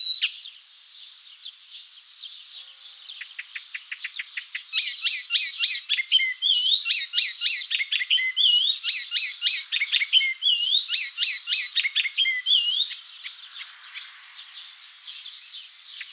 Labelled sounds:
Icterine Warbler (Hippolais icterina)